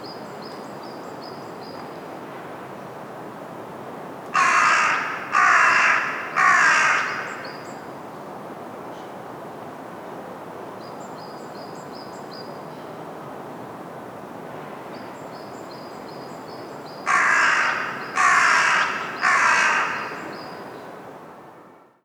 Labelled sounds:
Carrion Crow (Corvus corone)
- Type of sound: call